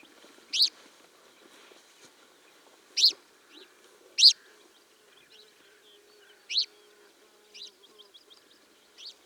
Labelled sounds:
Richard's Pipit (Anthus richardi)
- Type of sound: call, flight call
- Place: Kabansky District, Buryatia, Russian Federation
- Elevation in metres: 460
- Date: 2019-06-23 05:00